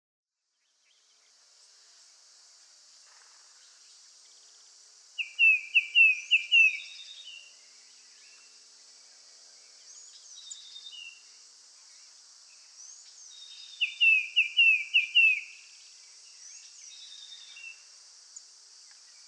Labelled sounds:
Black-crested Titmouse (Baeolophus atricristatus)
- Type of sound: call, song
- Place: Chisos Basin, Big Bend National Park, Brewster Co., Texas, United States
- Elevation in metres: 1300
- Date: 2011-06-18 09:19
- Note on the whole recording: Mostly song: some calls - including high, sharp calls